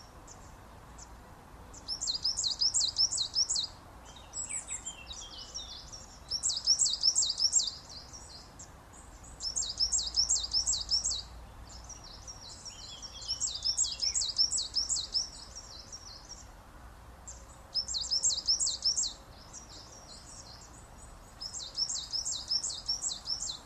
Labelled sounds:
Coal Tit (Periparus ater)
- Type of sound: song